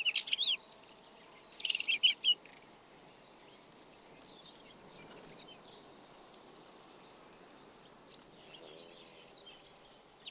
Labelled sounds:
Red-backed Shrike (Lanius collurio)